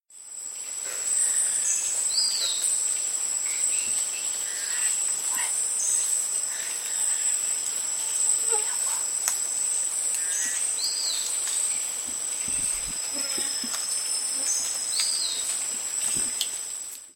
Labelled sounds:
Cinnamon Neopipo (Neopipo cinnamomea)
- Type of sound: call
- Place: Montsinéry, sentier du bagne des Annamites, French Guiana
- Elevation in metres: 20
- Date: 2019-08-01 11:00